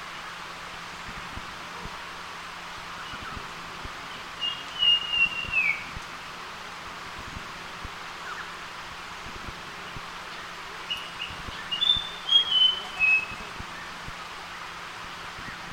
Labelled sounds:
Northern Fantail (Rhipidura rufiventris)